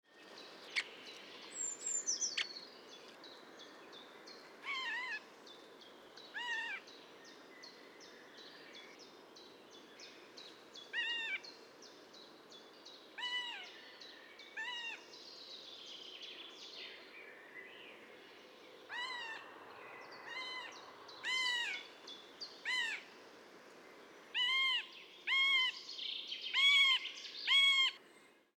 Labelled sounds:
Middle Spotted Woodpecker (Dendrocoptes medius)
- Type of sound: call, song
- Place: Bialowieza, Poland
- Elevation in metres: 170
- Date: 2016-05-08 09:45